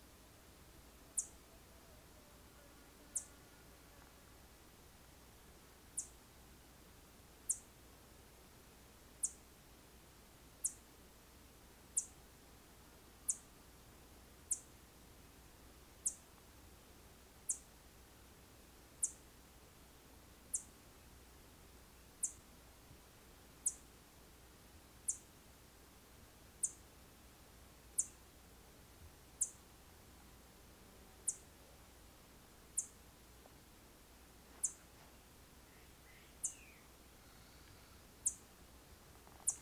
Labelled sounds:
Buff-tailed Coronet (Boissonneaua flavescens)
- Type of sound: call